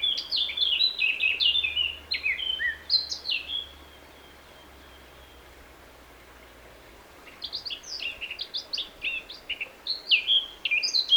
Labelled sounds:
Eurasian Blackcap (Sylvia atricapilla)
- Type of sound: song